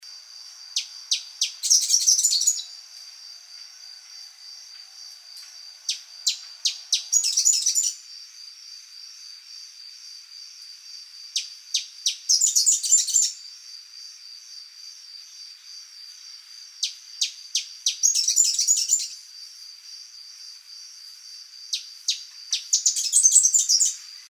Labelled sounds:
Red-chested Sunbird (Cinnyris erythrocercus)
- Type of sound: song
- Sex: male
- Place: Entebbe, Uganda
- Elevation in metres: 1100
- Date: 2013-07-03 08:30